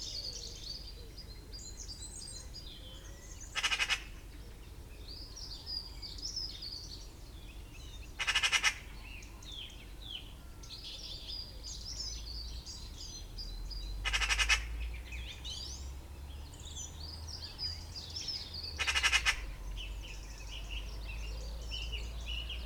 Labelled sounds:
Eurasian Magpie (Pica pica)
- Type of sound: call